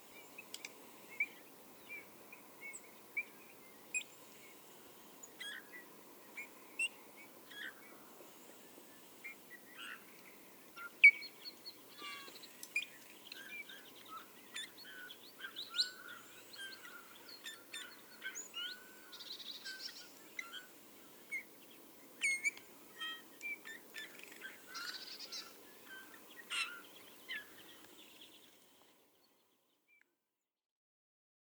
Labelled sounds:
Eurasian Bullfinch (Pyrrhula pyrrhula)
- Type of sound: song